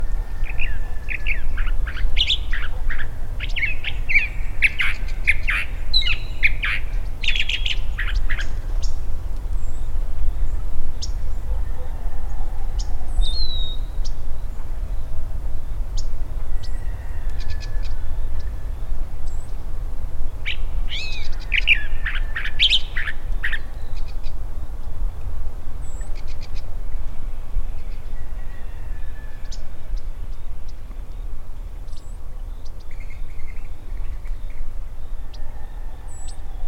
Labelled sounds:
California Thrasher (Toxostoma redivivum)
- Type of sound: song
- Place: Rubio Canyon, Altadena, San Gabriel Mountains, Los Angeles County, California, United States
- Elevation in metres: 550
- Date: 2018-12-01 09:29
- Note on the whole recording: Recorded at a range of about 8 meters in chaparral that was in direct sunlight. Junglefowl and a dog are also audible. Equipment: Sony PCM-M10 recorder and a Sennheiser ME67 microphone. Edits: trimmed